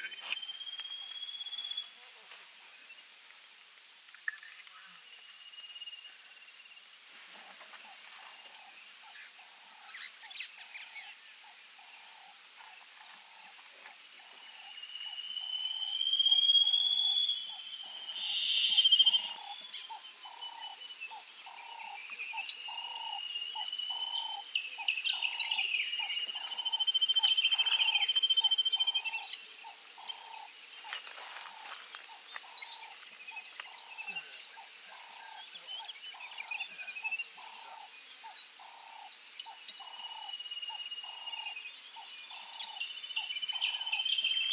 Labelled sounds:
Trilling Cisticola (Cisticola woosnami)
- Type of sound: song